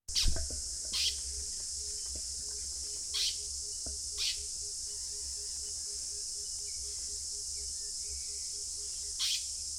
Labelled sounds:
Blue-billed Malimbe (Malimbus nitens)
- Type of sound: call
- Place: Kakum NP, Ghana
- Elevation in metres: 140
- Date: 2001-01-17 16:30
- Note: No modification. On a trail within Kakum NP, not far (at most 2 km) from the entrance. At a small creek, where birds came down to drink